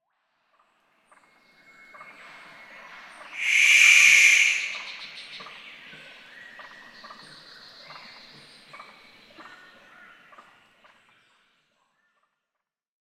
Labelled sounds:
Paradise Riflebird (Ptiloris paradiseus)
- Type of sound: call
- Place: Nightcap National Park, Whian Whian, New South Wales, Australia
- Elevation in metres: 380
- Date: 2015-10-17 07:00